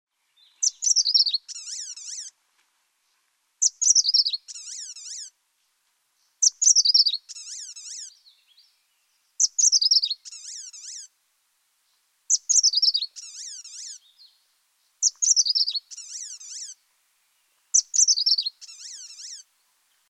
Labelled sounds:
Grey-sided Bush Warbler (Cettia brunnifrons)
- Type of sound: song
- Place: Upper Mandala road, Arrunachal Pradesh, India
- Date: 2018-04-05 07:30